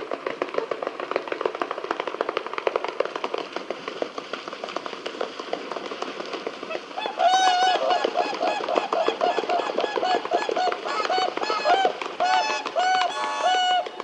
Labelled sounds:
Whooper Swan (Cygnus cygnus)